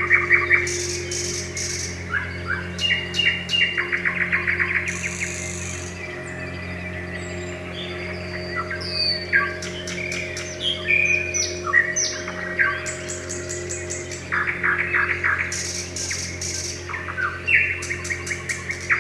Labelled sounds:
Thrush Nightingale (Luscinia luscinia)
- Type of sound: song